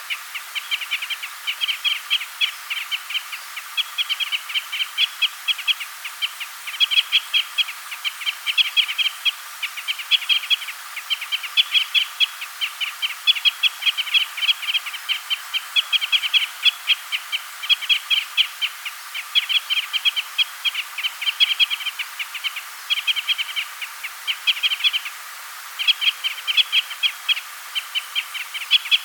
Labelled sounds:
Red Crossbill (Loxia curvirostra)
- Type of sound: call